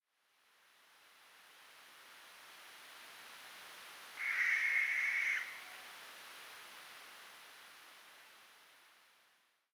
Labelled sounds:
Western Barn Owl (Tyto alba)
- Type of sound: call, nocturnal flight call
- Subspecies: guttata
- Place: Burgh-Haamstede, Schouwen-Duiveland, Zeeland, Netherlands
- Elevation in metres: 0
- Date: 2020-04-02 00:47